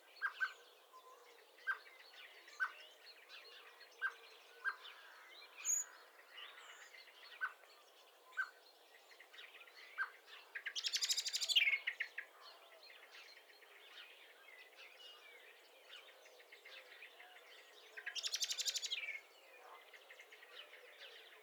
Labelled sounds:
Common Blackbird (Turdus merula)